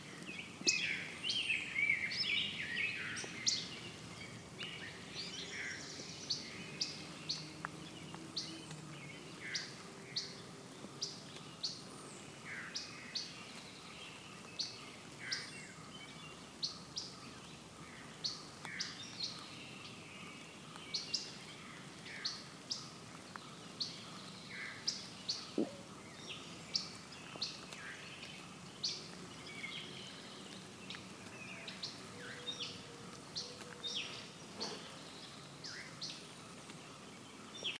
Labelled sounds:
Veery (Catharus fuscescens)
- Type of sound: alarm call